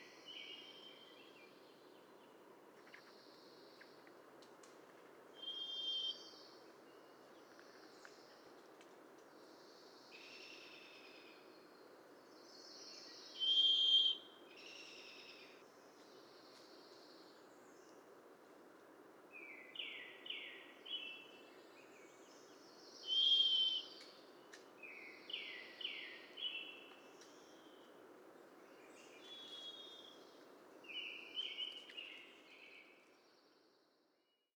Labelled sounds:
Varied Thrush (Ixoreus naevius)